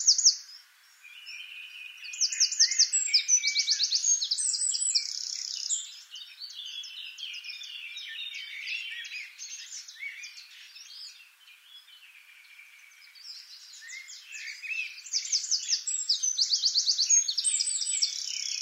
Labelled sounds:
Eurasian Wren (Troglodytes troglodytes)
- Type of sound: song